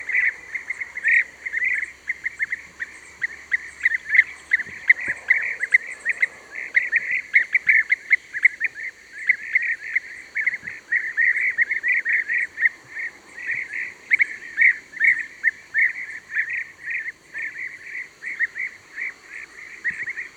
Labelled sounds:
European Bee-eater (Merops apiaster)
- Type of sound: flight call
- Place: Générac, Gard, Occitanie, France
- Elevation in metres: 90
- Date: 2017-07-22 20:30